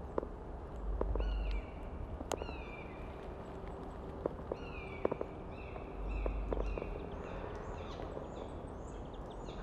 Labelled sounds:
Common Buzzard (Buteo buteo)
- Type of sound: flight call
- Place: Davydiv, Pustomytivs'kyi district, L'vivs'ka oblast, Ukraine
- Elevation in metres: 340
- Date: 2021-04-13 13:30